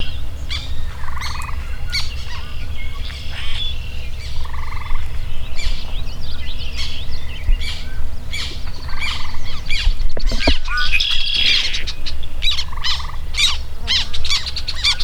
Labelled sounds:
Black Tern (Chlidonias niger)
- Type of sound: call
- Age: adult
- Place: Ogontz Bay Boat Launch, Delta County, Michigan, United States
- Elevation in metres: 180
- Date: 2023-05-31 09:30
- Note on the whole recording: Unmodified recording of four Black Terns (six seen later) in probable courtship, with grates representing aggressive vocalizations. During the recording, three of the terns landed on the ground together in a patch of marsh where they were only slightly visible, about 10 meters away. At least one was carrying food in its beak, which may have been part of a courtship display, because there did not seem to be any juvenile terns present. There were many Red-winged Blackbirds in the same marsh, and their Jeer calls seemed to be directed at any disturbance -- there were several Common Grackles sitting in a small tree in the marsh that were observing the comings and goings of the birds, and may have been trying to prey on blackbird nestlings. There were many insects available (midges and mosquitoes) as well as fish in the bay. Sunny, temp. in 60s. This is one of three consecutive recordings made of the same birds. Two other recordings of the same birds: XC806290 and XC806301